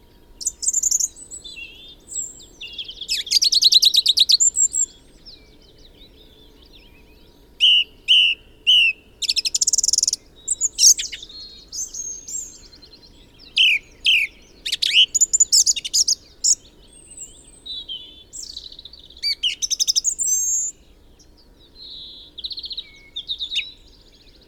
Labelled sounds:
Song Thrush (Turdus philomelos)
- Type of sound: song